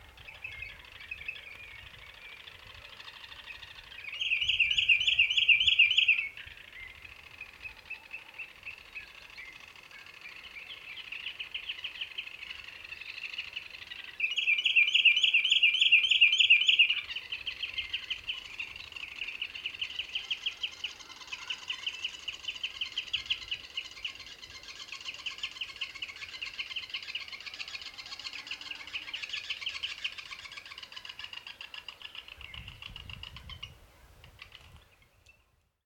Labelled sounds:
Wood Sandpiper (Tringa glareola)